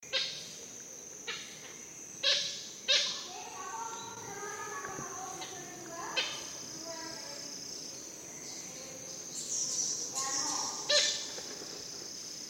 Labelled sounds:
Samar Hornbill (Penelopides samarensis)
- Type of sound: call
- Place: Rajah Sikatuna NP, Bohol, Philippines
- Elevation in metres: 380
- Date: 2016-05-20 08:30